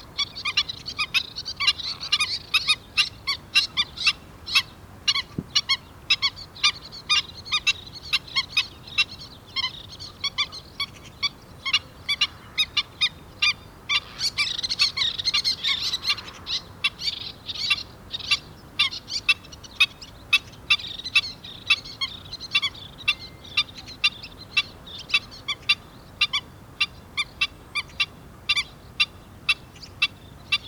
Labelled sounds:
Black-winged Stilt (Himantopus himantopus)
- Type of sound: alarm call